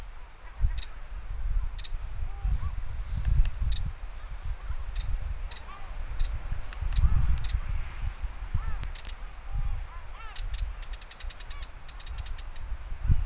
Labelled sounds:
Eastern Subalpine Warbler (Curruca cantillans)
- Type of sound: call
- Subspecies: albistriata
- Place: Isole Tremiti (near San Nicola di Tremiti), Provincia di Foggia, Puglia, Italy
- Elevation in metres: 30
- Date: 2017-03-17 10:00